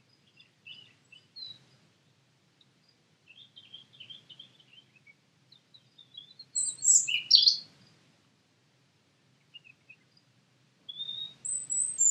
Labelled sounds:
European Robin (Erithacus rubecula)
- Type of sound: song